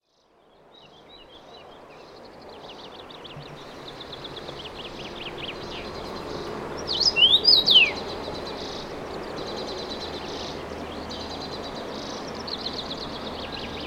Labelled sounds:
Common Rosefinch (Carpodacus erythrinus)
- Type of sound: song
- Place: Passo Tonale (near Passo del Tonale), Provincia di Brescia, Lombardia, Italy
- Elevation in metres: 1900
- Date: 2020-06-24 10:14